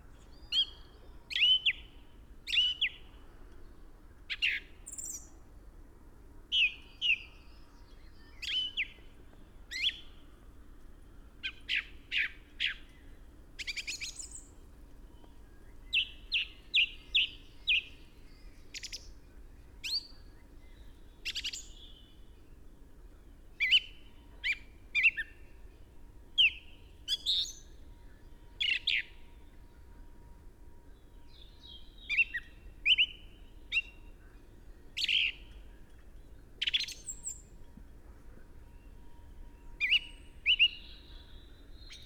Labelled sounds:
Song Thrush (Turdus philomelos)
- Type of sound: song